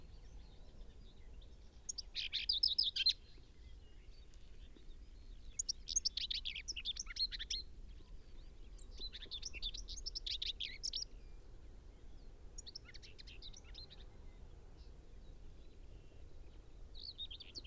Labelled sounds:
Common Whitethroat (Curruca communis)
- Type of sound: song
- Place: Ryedale District (near West Lutton), North Yorkshire, England, United Kingdom
- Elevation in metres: 90
- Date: 2015-05-16 06:18
- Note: Whitethroat song ... not filtered ... parabolic ... windy